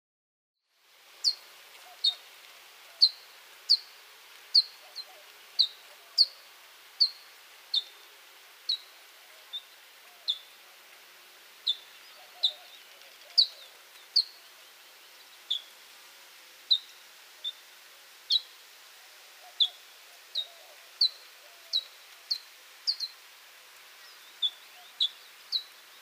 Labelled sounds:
Abert's Towhee (Melozone aberti)
- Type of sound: call
- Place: by bridge on Bridge Road, Tubac, Arizona, United States
- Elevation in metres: 950
- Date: 2013-04-29 13:25